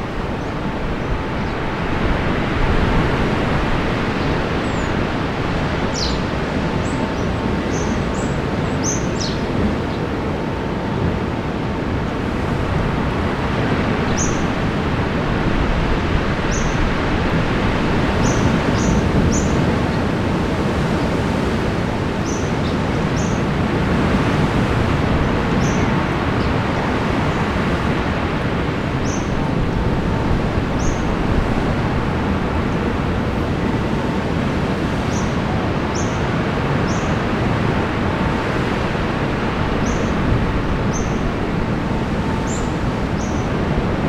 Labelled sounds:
European Rock Pipit (Anthus petrosus)
- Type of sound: call